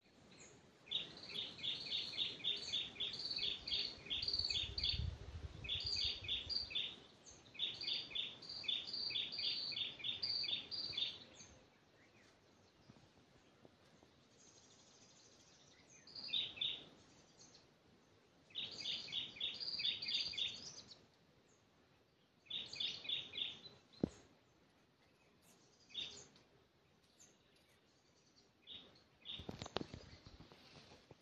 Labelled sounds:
Bar-throated Apalis (Apalis thoracica)
- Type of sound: song
- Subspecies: griseopyga
- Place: Mt Hanang Forest Reserve, Manyara Region, Tanzania
- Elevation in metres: 2300
- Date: 2023-05-03 11:38